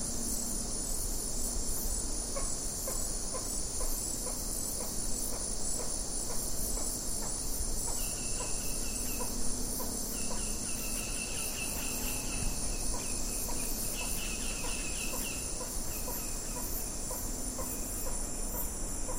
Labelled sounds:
Red-necked Crake (Rallina tricolor)
- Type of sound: call